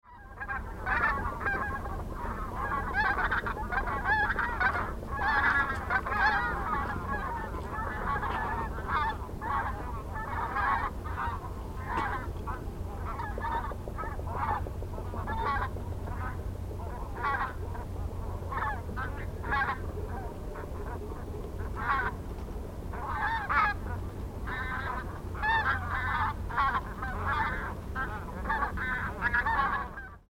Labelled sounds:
Tundra Bean Goose (Anser serrirostris)
- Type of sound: flight call
- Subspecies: serrirostris
- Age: adult
- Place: Beijing, Miyun, Xiao-Cao-Cun, China
- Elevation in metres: 100
- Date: 2022-11-16 16:30
- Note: In mid November, nearly 1000 Tundra bean goose lived here for couple days on their migration. They flew from other side of the mountain and landed in the village's crops. The villagers provided them with some food supplies